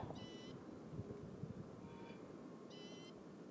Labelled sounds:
Loggerhead Shrike (Lanius ludovicianus)
- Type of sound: call, song
- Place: Rosamond, Kern County, California, United States
- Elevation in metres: 850
- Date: 2015-04-10 09:04
- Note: This very short recording documents approximately 2 calls of an adult Loggerhead Shrike (sex of vocalist was not determined. This bird was perched on top of a shrub. This recording was made with an iPhone 5s with a Sennheiser shotgun microphone and Røde Rec application